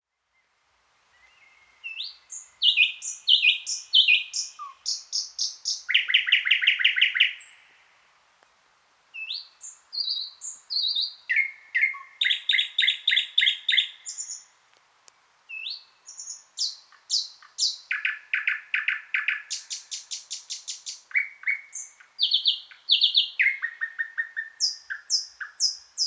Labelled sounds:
Thrush Nightingale (Luscinia luscinia)
- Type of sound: song
- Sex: male
- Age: adult
- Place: Nyköping--Krokodilkärret, Sweden
- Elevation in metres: 0
- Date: 2022-06-10
- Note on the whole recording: Grabación realizada en horas nocturnas. El hábitat consiste en un río cercano a su desembocadura que pasa por área urbana y en cuyas orillas hay árboles de ribera y carrizal